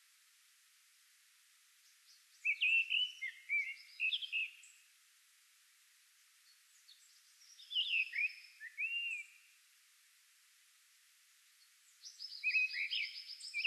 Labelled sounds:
Chinese Thrush (Turdus mupinensis)
- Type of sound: song